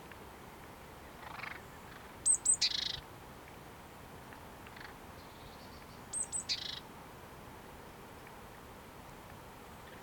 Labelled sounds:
Great Tit (Parus major)
- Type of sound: call